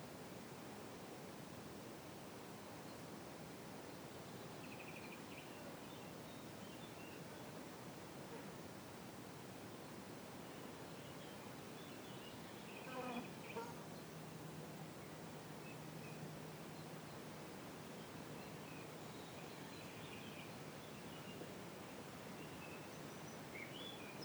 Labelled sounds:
Eurasian Blackcap (Sylvia atricapilla)